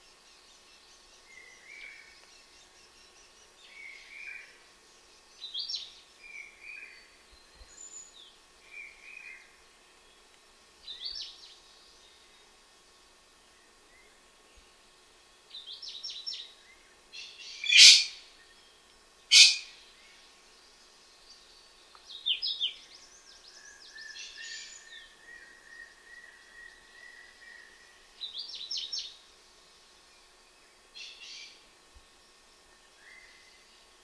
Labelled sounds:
Golden Pheasant (Chrysolophus pictus)
- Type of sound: call